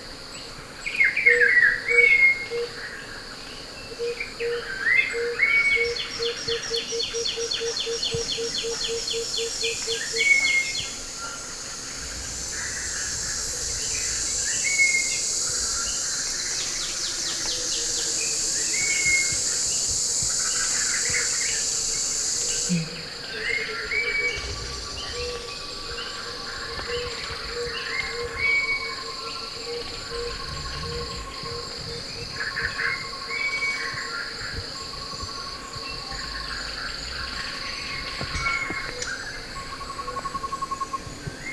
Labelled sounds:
Tanzanian Illadopsis (Illadopsis distans)